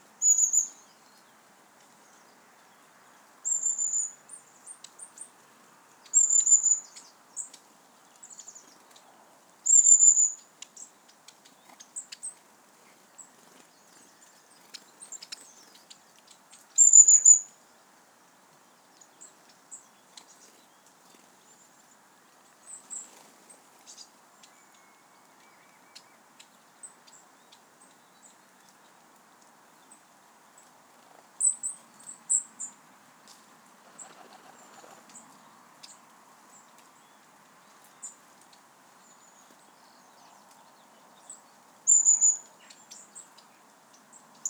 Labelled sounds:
Long-tailed Tit (Aegithalos caudatus)
- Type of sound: call